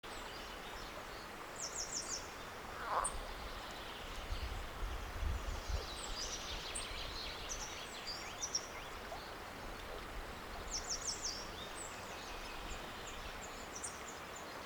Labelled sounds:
Grey Wagtail (Motacilla cinerea)
- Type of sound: call, song
- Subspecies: caspica
- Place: Astara, Azerbaijan
- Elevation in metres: 700
- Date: 2019-04-18 08:00